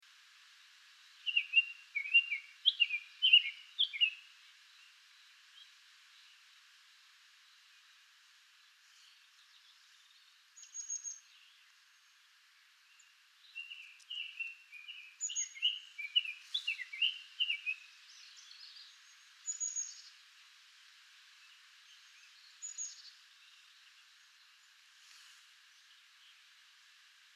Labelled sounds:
Summer Tanager (Piranga rubra)
- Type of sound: song
- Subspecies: cooperi
- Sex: male
- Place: Upper Eagle Creek, Greenlee County, Arizona, United States
- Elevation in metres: 1600
- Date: 2020-05-27 09:01
- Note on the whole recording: one-year-old male, different from the one just recorded, singing from about 15 m in sycamore and cottonwood ; interval shortened at 2:31; about 40% red, patchy, especially on hood, but patches elsewhere; interval shortened again at 3:50; individual no 2 recorded on this date